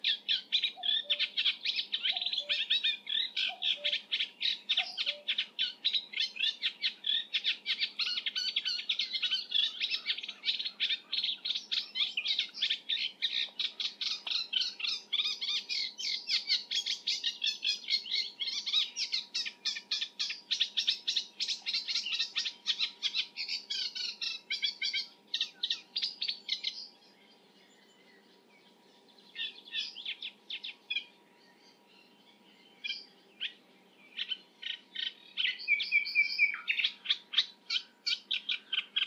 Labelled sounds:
Eurasian Reed Warbler (Acrocephalus scirpaceus)
- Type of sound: song
- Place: Oder-Spree (near Storkow (Mark)), Brandenburg, Germany
- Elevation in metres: 40
- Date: 2020-05-30 05:15